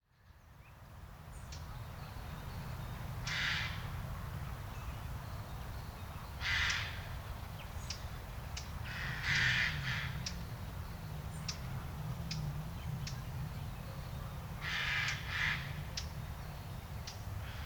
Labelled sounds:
Eurasian Jay (Garrulus glandarius)
- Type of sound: call
- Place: Baix Llobregat (near Sant Boi de Llobregat), Barcelona, Catalunya, Spain
- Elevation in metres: 70
- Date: 2020-12-07 11:00
- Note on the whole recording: Grabado en bosque mediterráneo con una Olympus LS-P4 sin micrófono externo ni parábola